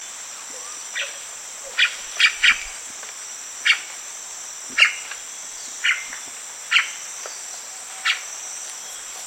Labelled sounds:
Red-rumped Cacique (Cacicus haemorrhous)
- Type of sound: call
- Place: Montsinéry-Tonnegrande, Rivière des Cascades, French Guiana
- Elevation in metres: 10
- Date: 2018-05-19 17:30